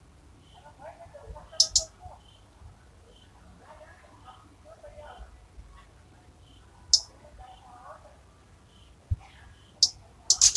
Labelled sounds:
Tickell's Blue Flycatcher (Cyornis tickelliae)
- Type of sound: call
- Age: adult
- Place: Dhanpuri, Panchmahal, Gujarat, India
- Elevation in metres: 120
- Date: 2021-02-20 17:00